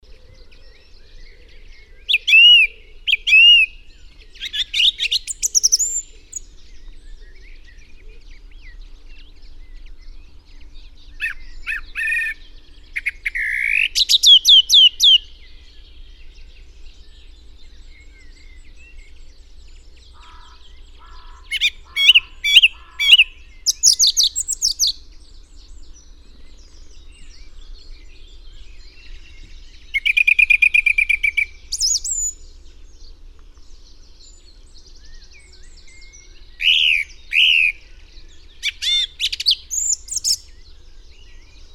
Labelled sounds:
Song Thrush (Turdus philomelos)
- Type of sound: song
- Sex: male
- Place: Ryedale District (near Helperthorpe), North Yorkshire, England, United Kingdom
- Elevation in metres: 80
- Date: 2009-05-23 06:40
- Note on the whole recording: Song thrush singing ... parabolic ... not filtered ... some traffic noise